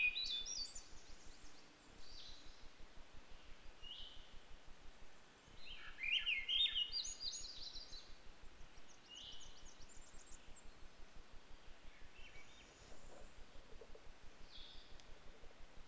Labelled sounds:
Swainson's Thrush (Catharus ustulatus)
- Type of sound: song